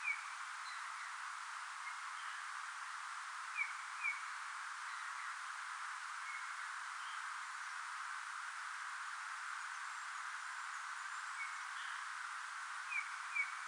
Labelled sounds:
Eurasian Bullfinch (Pyrrhula pyrrhula)